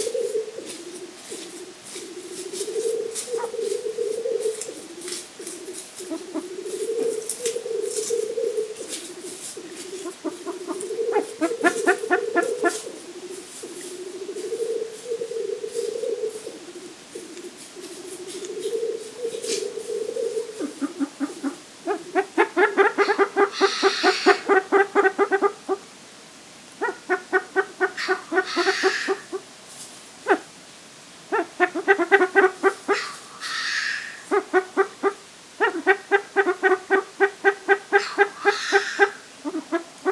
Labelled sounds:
Black Grouse (Lyrurus tetrix)
- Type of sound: song